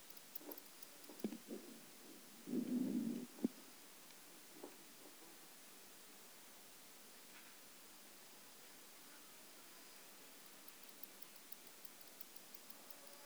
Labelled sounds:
Southern Saw-tailed Bush-cricket (Barbitistes fischeri)
- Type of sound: calling song